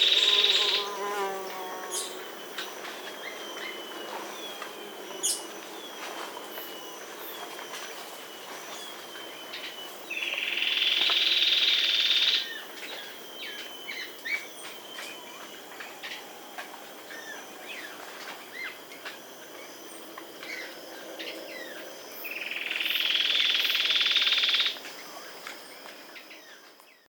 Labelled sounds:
Cherrie's Antwren (Myrmotherula cherriei)
- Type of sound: song